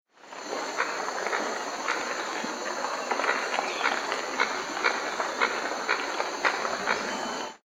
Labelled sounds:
Ivory-billed Aracari (Pteroglossus azara)
- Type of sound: call
- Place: ACTS Explornapo, Loreto, Peru
- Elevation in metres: 120
- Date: 2010-07-24 7:30